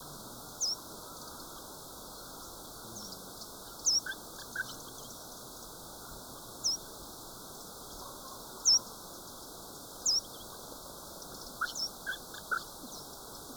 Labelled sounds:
Malachite Sunbird (Nectarinia famosa)
- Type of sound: call
- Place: Banda-cottage, forest edge, agricultur landscape, Mafwemiro forest, Mpwapwa, Dodoma Region, Tanzania
- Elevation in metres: 1864
- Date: 2019-06-21 06:42